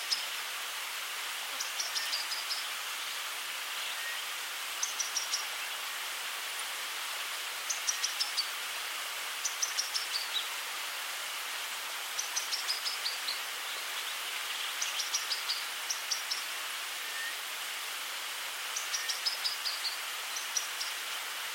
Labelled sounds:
Ashy Flycatcher (Muscicapa caerulescens)
- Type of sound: song
- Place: Port Alfred, Western District, Eastern Cape, South Africa
- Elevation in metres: 50
- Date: 2015-04-25 12:00
- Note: Bird first heard calling from reeds near a stream. After call up it sang from the top of a tree